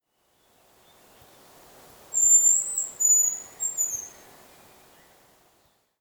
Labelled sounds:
Hazel Grouse (Tetrastes bonasia)
- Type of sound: song
- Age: adult
- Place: Gmina Dubeninki (near Czarnowo Średnie), gołdapski, Warmińsko-Mazurskie, Poland
- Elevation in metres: 190
- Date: 2020-05-27 17:30
- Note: Temperate mixed forest. Autonomous recorder